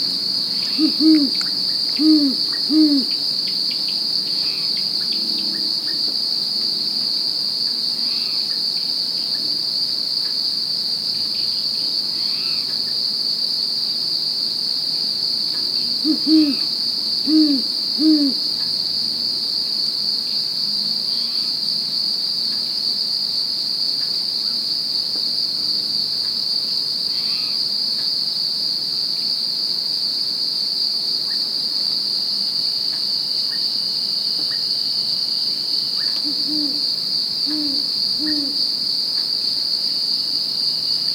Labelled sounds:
Great Horned Owl (Bubo virginianus)
- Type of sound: song
- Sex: male
- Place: San Dimas Canyon, San Gabriel Mountains, Los Angeles County, California, United States
- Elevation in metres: 440
- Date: 2020-10-11 18:38
- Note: Great horned owl hoots recorded at dusk, about 13 minutes after sunset, in a broad, deep canyon. Equipment: Sony PCM-M10 and a Sennheiser ME67. Edits: trimmed and normalized to -3 dB